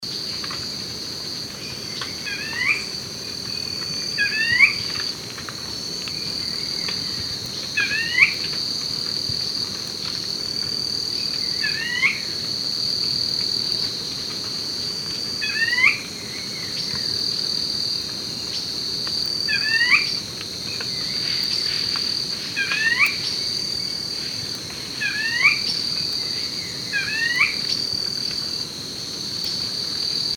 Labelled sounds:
Ruddy Foliage-gleaner (Clibanornis rubiginosus)
- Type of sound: song
- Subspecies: brunnescens
- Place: Napo: 1 km S Puerto Napo, Ecuador
- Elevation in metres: 443
- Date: 1990-12-15